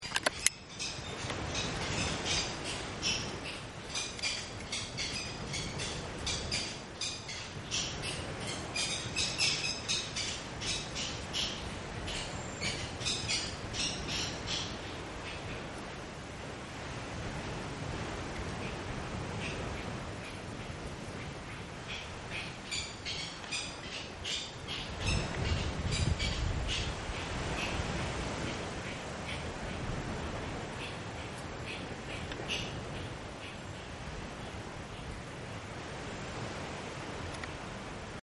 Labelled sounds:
White-tailed Tropicbird (Phaethon lepturus)
- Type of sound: call
- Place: Arquipelago de Fernando de Noronha, Pernambuco, Brazil
- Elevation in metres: 70
- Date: 2013-08-17 10:30
- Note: It was two birds screaming in very steep, I believe a couple because I was only two and watched them for 1 hour, found it interesting, they returned to the escarpment and were screaming too. Douglas Bete